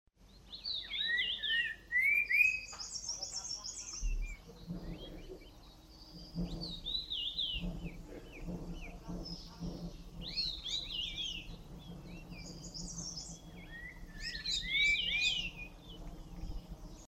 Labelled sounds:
Red-faced Liocichla (Liocichla phoenicea)
- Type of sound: song
- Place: Pemayangtse, West Sikkim, Sikkim, India
- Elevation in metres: 2000
- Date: 2016-04-07 07:43